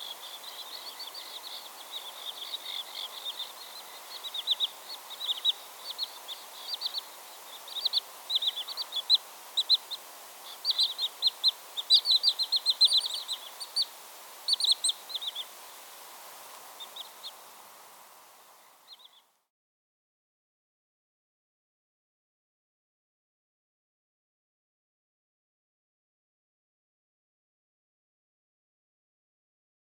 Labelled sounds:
Wood Sandpiper (Tringa glareola)